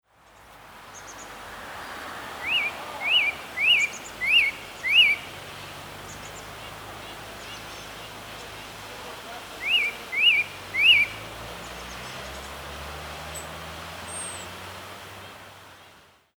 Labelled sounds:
American Robin (Turdus migratorius)
- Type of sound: alarm call, song
- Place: Tilden Regional Parks Botanic Gardens (near Berkeley), Contra Costa County, California, United States
- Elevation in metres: 280
- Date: 2019-08-14 10:30
- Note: Adult male giving this song from top of 30 ft. conifer, within 90 ft. of an unseen begging young AMRO. Song bouts were repeated for at least an hour while I was in the gardens. Note high-pitched AMRO alarm call near end of recording. Edited with High Pass Filter in Audacity